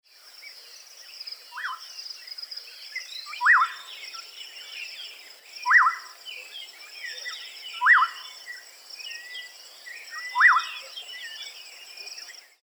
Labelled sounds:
Black-headed Gonolek (Laniarius erythrogaster)
- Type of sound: call
- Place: Paraa, Murchinson Falls National Park, NW Uganda, Uganda
- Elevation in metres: 650
- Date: 2015-03-12 06:31